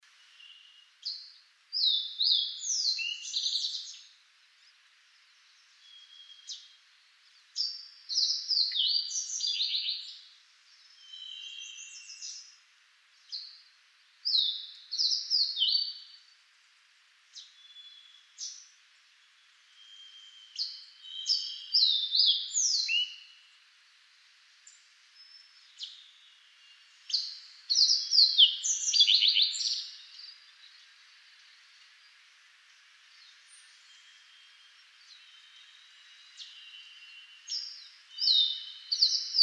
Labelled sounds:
Sooty Fox Sparrow (Passerella unalaschcensis)
- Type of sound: song
- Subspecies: chilcatensis
- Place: Fish Creek, near Hyder, Alaska, United States
- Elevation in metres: 40
- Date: 2014-06-23 13:32
- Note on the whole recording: This is a "Sooty" Fox Sparrow, the subspecies a recently-described one (different Webster, no relation!), for "onshore" fuliginosa that had been noted as different from fuliginosa at least starting with Swarth. Of more interest, the localities at which we saw and recorded chilcatensis are only 20-30 km from the Salmon Glacier locality (from which Andrew Spencer also has records) for what I am calling altivagans, of the "Slate-colored" group. The birds differ in plumage, habitat (chilcatensis is in thickets in wet, lowland sites, altivagans in subalpine or treeline stunted conifers, about 800m in elevation as a gap, although my coverage of that transect was brief and I don't know the limits of either), and somewhat in song. [Webster, J.D. Proc. Biol. Soc. Wash. 1983 for chilcatensis]; 2nd recording of this individual